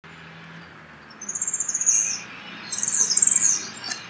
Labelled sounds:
Variegated Flycatcher (Empidonomus varius)
- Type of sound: song
- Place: Setor Samambaia, mata seca, perto da UFG-Agronomia, Goiânia-Goiás, Brazil
- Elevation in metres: 750
- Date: 2017-08-18 17:06